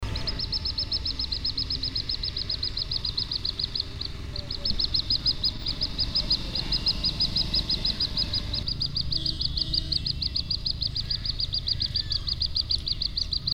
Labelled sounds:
Little Grebe (Tachybaptus ruficollis)
- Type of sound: begging call, call
- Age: juvenile
- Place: Church lake Curtorim, South Goa, Goa, India
- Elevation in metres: 10
- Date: 2014-12-14 09:30
- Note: A juvenile was following an adult greb